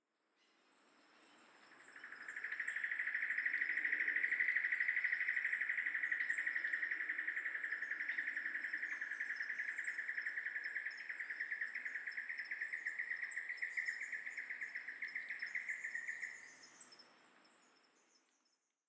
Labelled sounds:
Lewin's Honeyeater (Meliphaga lewinii)
- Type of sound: call
- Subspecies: lewinii
- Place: Royal National Park, New South Wales, Australia
- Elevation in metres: 100
- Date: 2011-12-22 07:00
- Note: long version of call